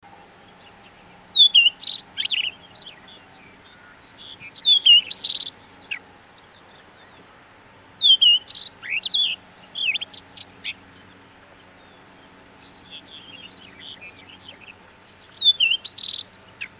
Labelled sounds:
Rufous-tailed Scrub Robin (Cercotrichas galactotes)
- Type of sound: song
- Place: Lesbos, North Aegean Region, Decentralized Administration of the Aegean, Greece
- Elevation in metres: 30
- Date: 2007-05-07 07:20
- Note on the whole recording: Recorded with Sound Devices 702 and Sennheiser ME67 Shotgun mic. Sound normalized to -3dB. Low frequency noise reduced